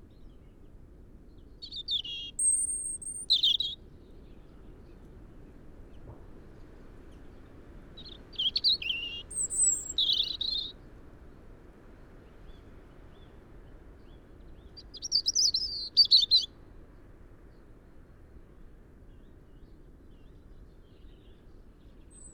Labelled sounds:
European Robin (Erithacus rubecula)
- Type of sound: song